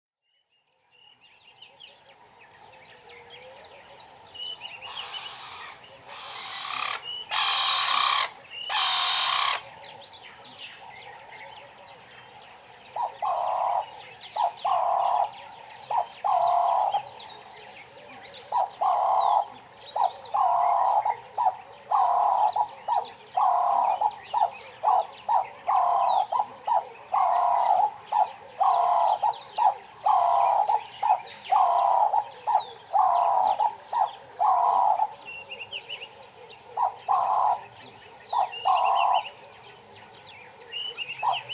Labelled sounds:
Ring-necked Dove (Streptopelia capicola)
- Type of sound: call, song
- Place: Northern Tuli Game Reserve, Botswana
- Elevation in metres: 550
- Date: 2023-09-10 07:30